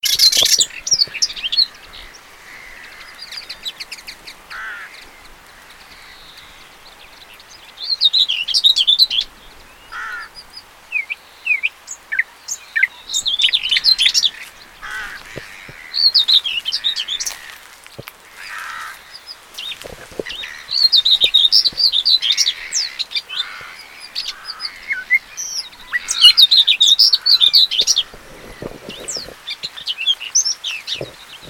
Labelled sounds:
Common Whitethroat (Curruca communis)
- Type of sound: song
- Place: Äspet Nature reserve, Sweden
- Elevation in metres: 0
- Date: 2019-05-18 08:30